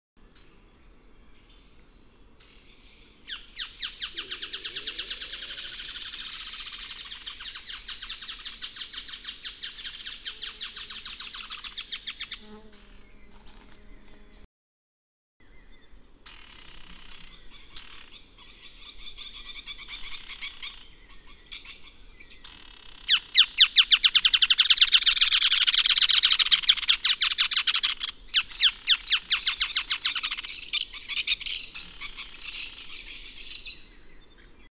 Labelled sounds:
Striated Softtail (Thripophaga macroura)
- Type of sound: duet, song
- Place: Boa Nova, BA - wet forest, Brazil
- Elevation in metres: 700
- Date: 2001-11-07 09:10